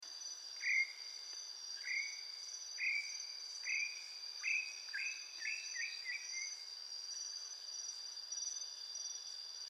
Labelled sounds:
Brown Tinamou (Crypturellus obsoletus)
- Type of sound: song
- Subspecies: punensis
- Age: adult
- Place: Refugio Volcanes, Samaipata, Florida, Santa Cruz Department, Bolivia
- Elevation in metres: 1000
- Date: 2021-11-24 05:06
- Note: one song at dawn; not seen